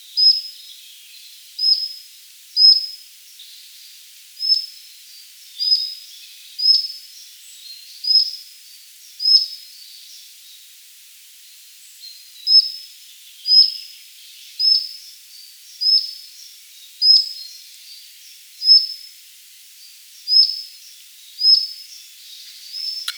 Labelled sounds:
Collared Flycatcher (Ficedula albicollis)
- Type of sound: alarm call